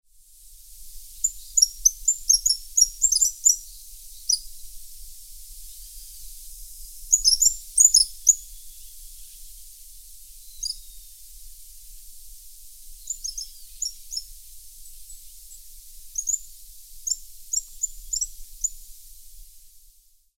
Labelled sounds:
Cattle Tyrant (Machetornis rixosa)
- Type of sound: song
- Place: San Javier-Arrocera Carlen, Santa Fe, Argentina
- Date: 2005-11-03